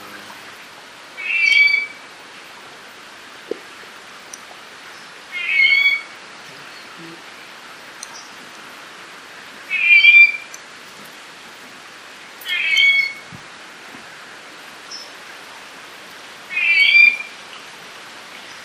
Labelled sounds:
Helmeted Manakin (Antilophia galeata)
- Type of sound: alarm call, call
- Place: Alto Paraíso de Goiás, Alto Paraíso de Goiás, Goiás, Brazil
- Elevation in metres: 1200
- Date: 2021-06-22 11:14